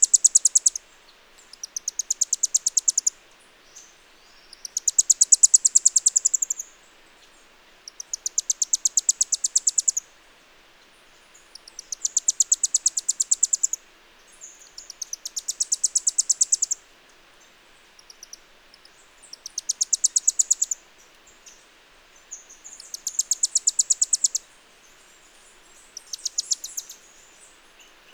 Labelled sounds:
Spectacled Prickletail (Siptornis striaticollis)
- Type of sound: song